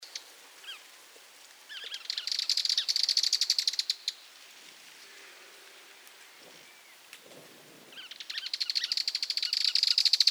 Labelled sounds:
Great Spinetail (Synallaxis hypochondriaca)
- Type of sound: song
- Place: SE San Marcos, Cajamarca Region, Peru
- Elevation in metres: 2400
- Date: 2013-06-13 14:00
- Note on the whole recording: Response to playback by a pair originally perched in crown of Acacia-like tree on extensive slope of thorn woodland, then crossing a gully to vocalize strongly from 1-4m up in thorn scrub beside road